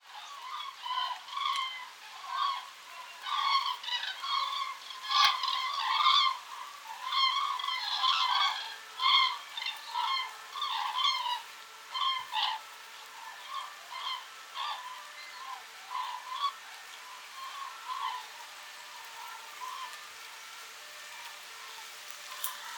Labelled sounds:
Common Crane (Grus grus)
- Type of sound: flight call
- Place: Langgewann, Heidelberg, Baden-Württemberg, DE, Germany
- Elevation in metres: 110
- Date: 2023-11-17 13:47
- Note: Several flocks of birds migrating south, perhaps 2000